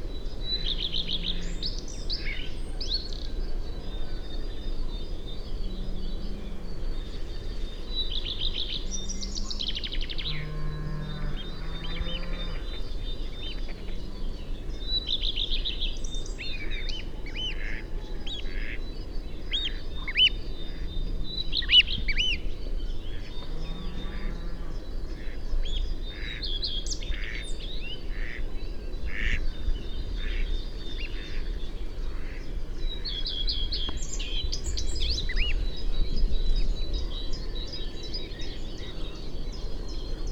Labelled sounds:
Common Redstart (Phoenicurus phoenicurus)
- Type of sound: song